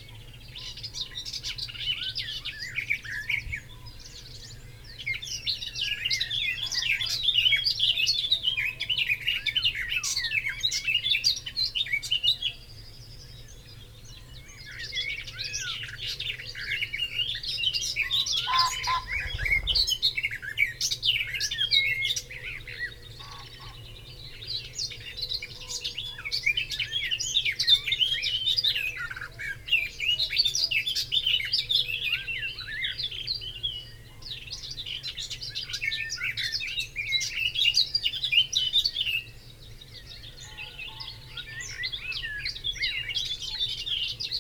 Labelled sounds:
Garden Warbler (Sylvia borin)
- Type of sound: song